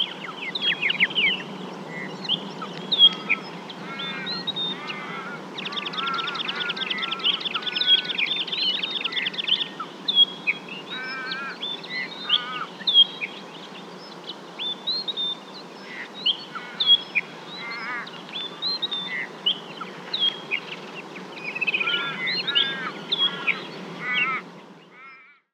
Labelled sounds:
Black-throated Whipbird (Psophodes nigrogularis)
- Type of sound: song
- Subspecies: nigrogularis
- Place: Arpenteur Nature Reserve, Cheynes Beach, Western Australia, Australia
- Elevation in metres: 30
- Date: 2017-07-27 07:30